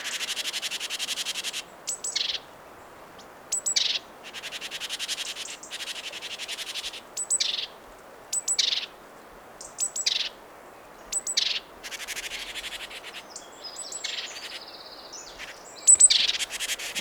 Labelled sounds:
Great Tit (Parus major)
- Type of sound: alarm call